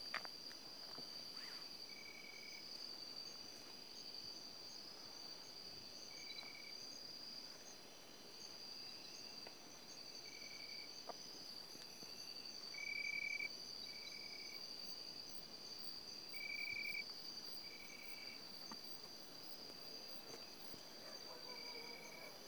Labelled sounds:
Mottled Owl (Strix virgata)
- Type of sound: song